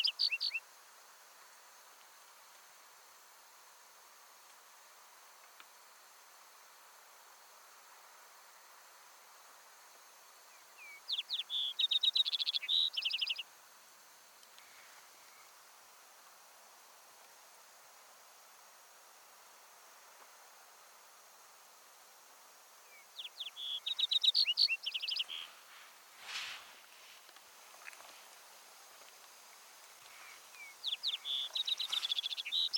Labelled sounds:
Vesper Sparrow (Pooecetes gramineus)
- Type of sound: song